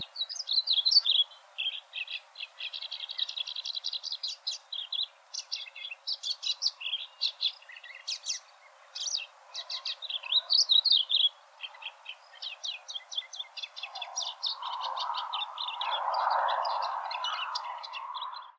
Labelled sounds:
Yellow-bellied Eremomela (Eremomela icteropygialis)
- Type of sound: call
- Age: adult
- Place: City of Matlosana (near Klerksdorp), Southern DC, North West, South Africa
- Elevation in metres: 1400
- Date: 2021-12-28 16:30
- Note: Calling from thorn trees along gravel road. Very windy and cars passing